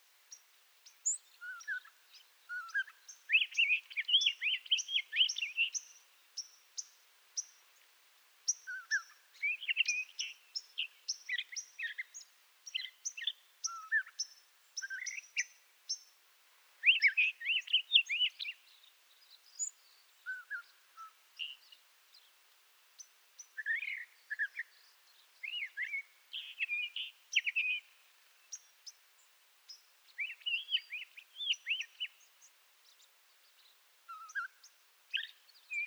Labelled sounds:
Crissal Thrasher (Toxostoma crissale)
- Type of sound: song